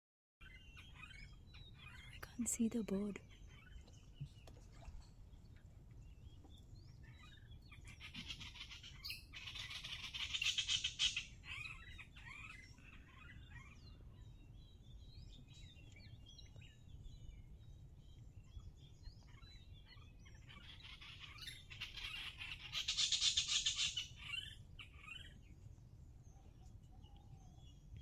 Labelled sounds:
Collared Kingfisher (Todiramphus chloris)
- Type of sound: call
- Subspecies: vidali
- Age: adult
- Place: Tiswadi (near Neura-O-Grande), North Goa, Goa, India
- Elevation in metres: 10
- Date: 2024-02-23 10:30
- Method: in the hand
- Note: This apparently seems to be a courtship call between mates. Recorded during courtship season in February near possible nesting site